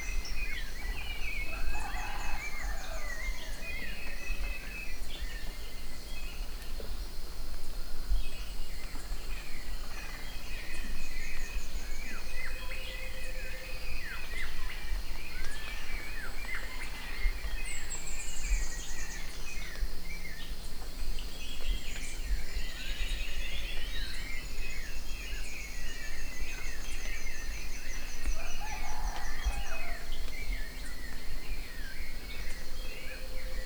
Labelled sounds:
Scaled Antpitta (Grallaria guatimalensis)
- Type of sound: subsong